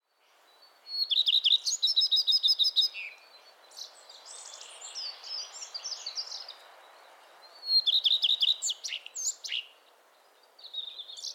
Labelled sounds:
Common Redstart (Phoenicurus phoenicurus)
- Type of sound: imitation, song
- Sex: male
- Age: adult
- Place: Snieznik Massif, Sudeten, Kłodzko County, Lower Silesian Voivodeship, Poland
- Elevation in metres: 1200
- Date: 2023-06-05 8:50
- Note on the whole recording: upper forest zone